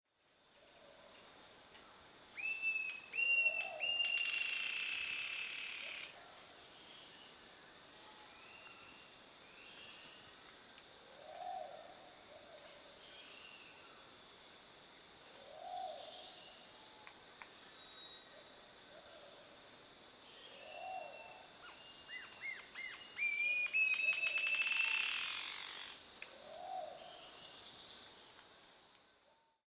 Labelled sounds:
Yellow-billed Jacamar (Galbula albirostris)
- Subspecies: albirostris
- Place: Reserve Naturelle des Nouragues, saut Parare, French Guiana
- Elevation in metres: 60
- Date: 2009-10-31